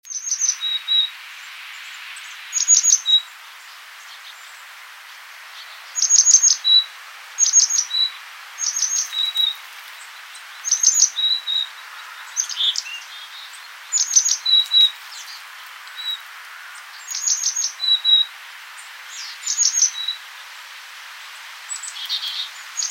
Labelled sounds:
Black-capped Chickadee (Poecile atricapillus)
- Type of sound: call, song
- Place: Vanport Wetlands, North Porthland, Multnomah County, Oregon, United States
- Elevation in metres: 0
- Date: 2020-07-14 14:24